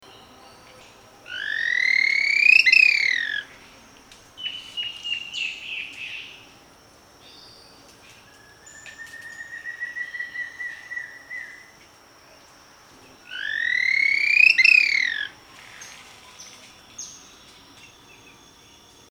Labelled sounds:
White-crested Spadebill (Platyrinchus platyrhynchos)
- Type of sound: song
- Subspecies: senex
- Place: KM 632.5 track, Riberalta-Guayaramerin Road, Beni, Bolivia
- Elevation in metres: 170
- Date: 2013-08-31 08:00
- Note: natural vocalization; song from a single bird perched around eye level in selectively logged primary forest